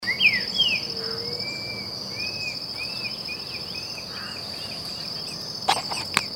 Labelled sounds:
Green-winged Saltator (Saltator similis)
- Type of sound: call, song
- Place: Iracemápolis, Iracemápolis, São Paulo, Brazil
- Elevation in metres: 580
- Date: 2016-08-26 11:30